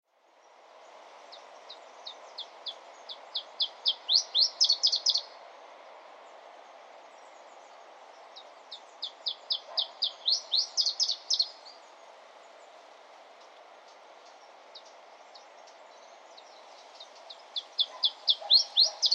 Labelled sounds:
Iberian Chiffchaff (Phylloscopus ibericus)
- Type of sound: song
- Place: Beira do Umia, Pontearnelas, Galicia, Spain
- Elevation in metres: 10
- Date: 2022-04-02 17:00
- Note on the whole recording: Full song